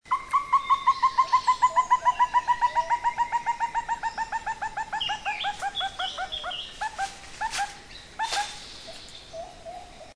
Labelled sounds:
Stresemann's Bristlefront (Merulaxis stresemanni)
- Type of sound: song
- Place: Balbina forest, Bandeira, MG, Brazil
- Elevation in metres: 750
- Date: 2009-12-24 08:20
- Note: My best Christmas present